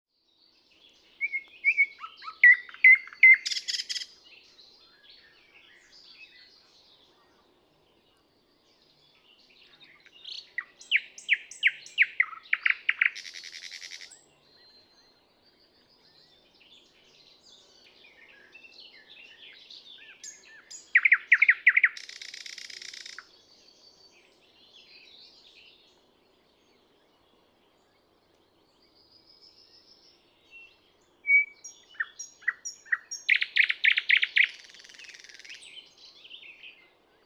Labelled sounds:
Thrush Nightingale (Luscinia luscinia)
- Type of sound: song
- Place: Husön Kvissmaren, Örebro län, Sweden
- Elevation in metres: 30
- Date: 2018-05-19 06:14